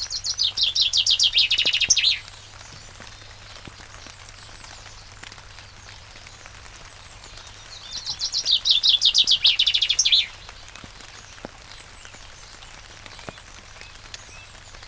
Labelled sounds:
Common Chaffinch (Fringilla coelebs)